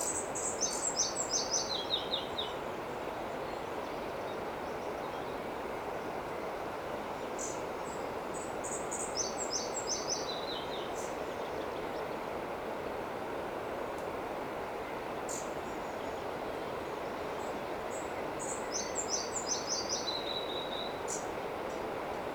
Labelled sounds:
Red-breasted Flycatcher (Ficedula parva)
- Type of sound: song